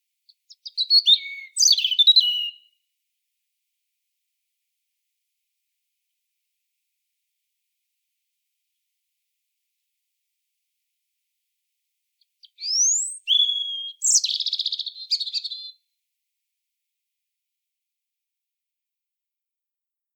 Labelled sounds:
European Robin (Erithacus rubecula)
- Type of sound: song